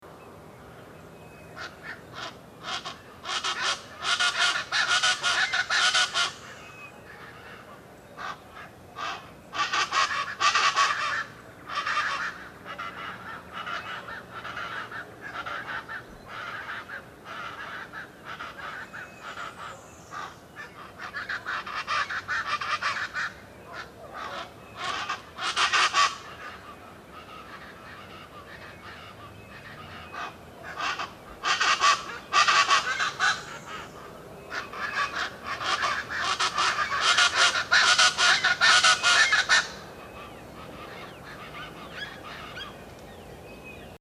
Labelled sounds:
Chaco Chachalaca (Ortalis canicollis)
- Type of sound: song
- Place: Santa Cruz de la Sierra, Provincia de Andrés Ibáñez, Santa Cruz, Bolivia
- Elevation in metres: 460
- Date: 2012-09-21 17:00
- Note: Native forest; Ecological Park of Yvaga Guazu